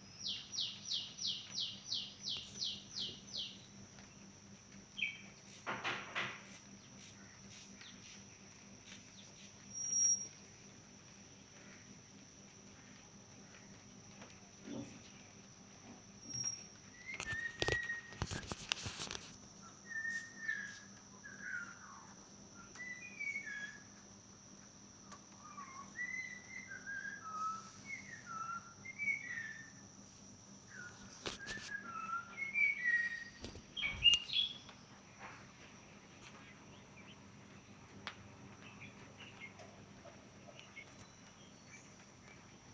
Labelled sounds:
Malabar Whistling Thrush (Myophonus horsfieldii)